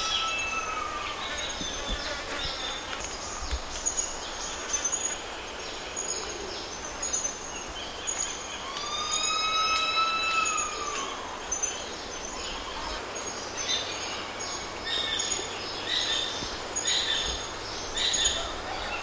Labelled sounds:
Philippine Megapode (Megapodius cumingii)